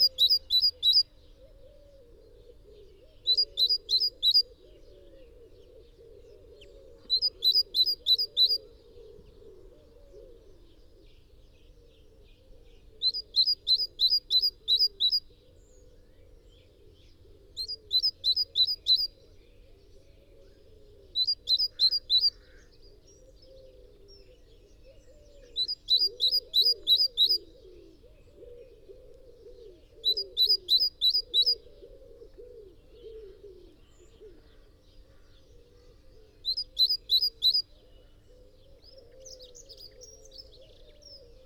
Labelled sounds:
Great Tit (Parus major)
- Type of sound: call